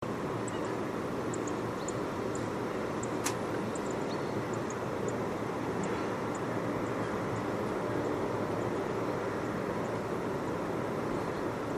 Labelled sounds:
Rustic Bunting (Emberiza rustica)
- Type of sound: flight call
- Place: Solna, Solna Municipality, Stockholms län, Sweden
- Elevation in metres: 40
- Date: 2023-09-18 08:50